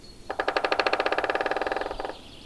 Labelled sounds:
White-backed Woodpecker (Dendrocopos leucotos)
- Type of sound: drumming
- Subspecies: leucotos
- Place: Szokolya, Vác District, Pest County, Hungary
- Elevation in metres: 650
- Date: 2002-03-23 09:00